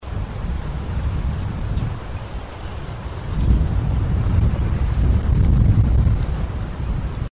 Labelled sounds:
Purple-backed Sunbeam (Aglaeactis aliciae)
- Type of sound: call
- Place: Peru between Sarten and Santa Rosa Maranon Valley, Peru
- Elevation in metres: 3400
- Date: 2006-06-28 09:00